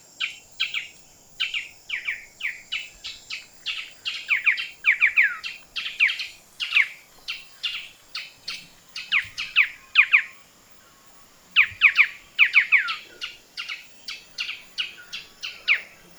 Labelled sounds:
Coraya Wren (Pheugopedius coraya)
- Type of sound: call